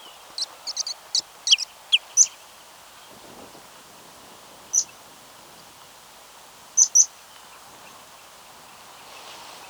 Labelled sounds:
Meadow Pipit (Anthus pratensis)
- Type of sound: alarm call, call, flight call
- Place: Flatey Island, Iceland
- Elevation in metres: 0
- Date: 2018-07-17 12:00